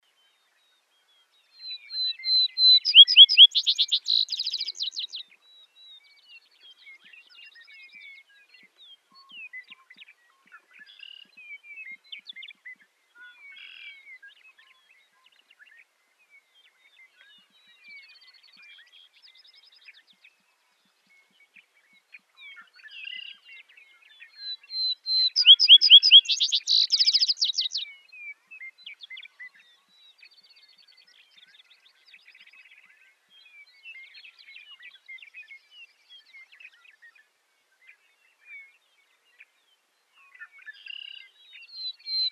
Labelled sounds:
Vesper Sparrow (Pooecetes gramineus)
- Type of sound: song
- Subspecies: confinis
- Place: Grasslands National Park of Canada (near Val Marie), Division No. 4, Saskatchewan, Canada
- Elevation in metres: 800
- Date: 2014-06-07 04:53
- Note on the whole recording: song at dawn intervals shortened twice; changed perch three times